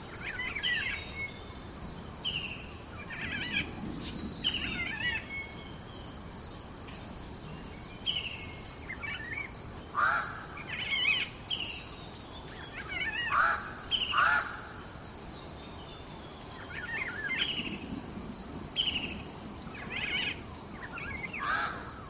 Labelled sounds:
African Golden Oriole (Oriolus auratus)
- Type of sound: song
- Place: Xanadu Farm, Lusaka, Zambia
- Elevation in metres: 1300
- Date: 2014-12-23 17:00